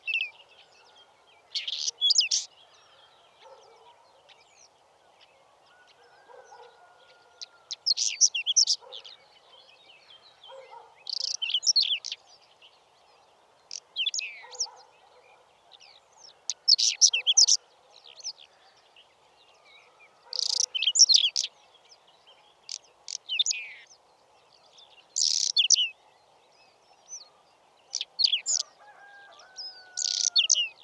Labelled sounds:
Whinchat (Saxicola rubetra)
- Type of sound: song